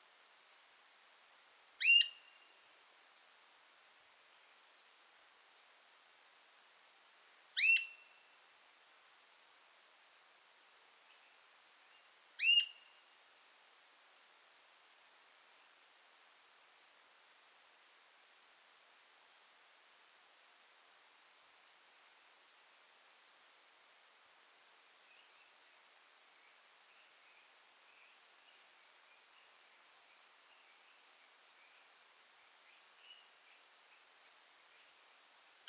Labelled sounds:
Nutting's Flycatcher (Myiarchus nuttingi)
- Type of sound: call